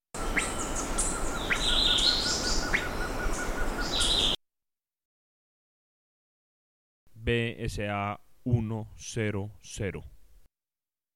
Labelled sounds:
Salvin's Curassow (Mitu salvini)
- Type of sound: call
- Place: Territorio Kofán, Ipiales, Nariño, Colombia
- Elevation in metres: 800